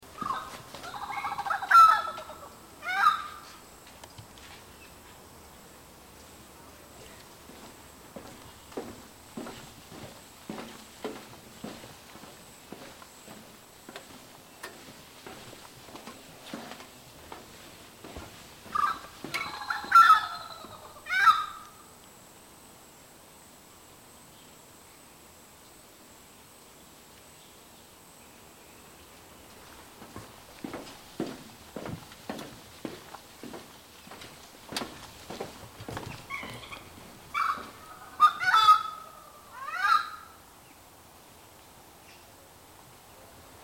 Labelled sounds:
Orange-footed Scrubfowl (Megapodius reinwardt)
- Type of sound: footsteps along a boardwalk
- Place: George Brown Darwin Botanic Gardens (near The Gardens), City of Darwin, Northern Territory, Australia
- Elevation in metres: 20
- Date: 2022-06-13 08:30